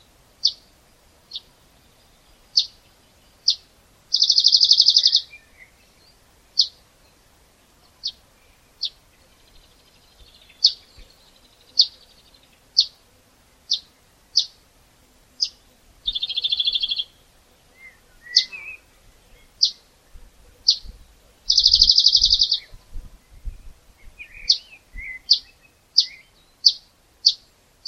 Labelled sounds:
Eastern Bonelli's Warbler (Phylloscopus orientalis)